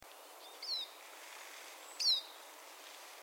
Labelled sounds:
Eurasian Siskin (Spinus spinus)
- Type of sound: flight call
- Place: Mundford, Norfolk, United Kingdom
- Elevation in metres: 20
- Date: 2010-12-07 08:00